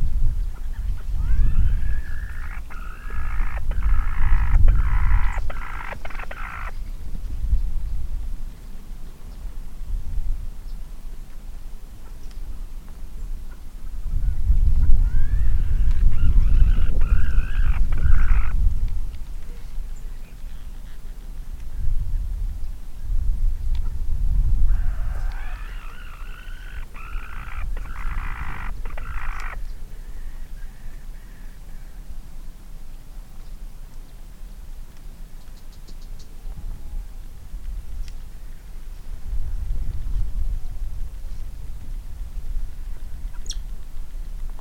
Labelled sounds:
Black Rail (Laterallus jamaicensis)
- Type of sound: call